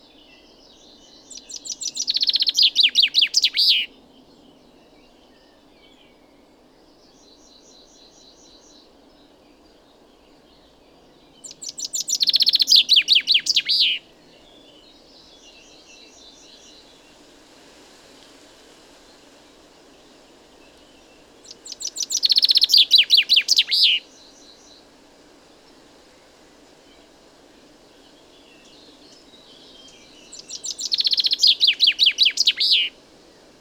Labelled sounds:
Common Chaffinch (Fringilla coelebs)
- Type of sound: song
- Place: Notre-Dame-des-Landes, Loire-Atlantique, Pays de la Loire, France
- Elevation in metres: 80
- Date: 2017-06-06 06:03
- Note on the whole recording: Tascam DR05 - Wildtronics parabole - La Riotière - Windy